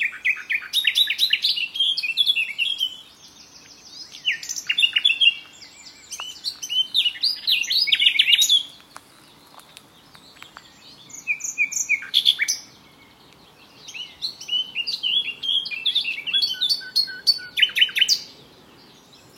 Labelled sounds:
Common Nightingale (Luscinia megarhynchos)
- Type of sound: song